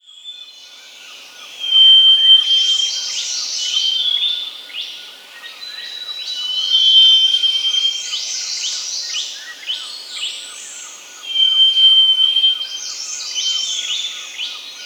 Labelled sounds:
Green Cochoa (Cochoa viridis)
- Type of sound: song
- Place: KM34.5 Ridge Fork, Doi Inthanon National Park, Thailand
- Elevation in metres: 1600
- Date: 2021-03-27 06:40